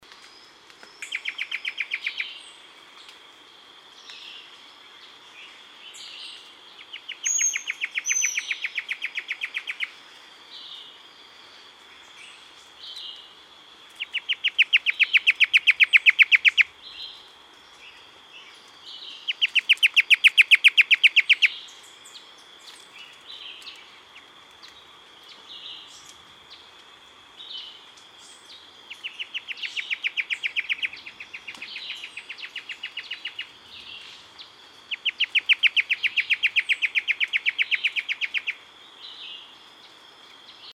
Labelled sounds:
Black-hooded Antwren (Formicivora erythronotos)
- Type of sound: song
- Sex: female, male
- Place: 6km north of Perequê, RJ, Brazil
- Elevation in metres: 20
- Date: 2001-09-10 07:06
- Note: Overgrown abandoned banana plantation in humid forest - male singing first (c.5m away, c.1m above ground) - at end joined by female - same individuals as in XC237146